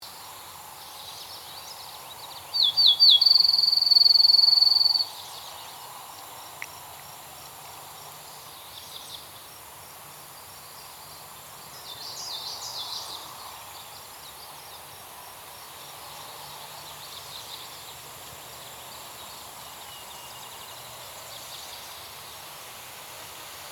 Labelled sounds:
Field Sparrow (Spizella pusilla)
- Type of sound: song
- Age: adult
- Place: Tama (near Burlington), Des Moines, Iowa, United States
- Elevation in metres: 220
- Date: 2022-07-24 08:00
- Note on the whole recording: About 10m away at deciduous forest/tall grass prairie interface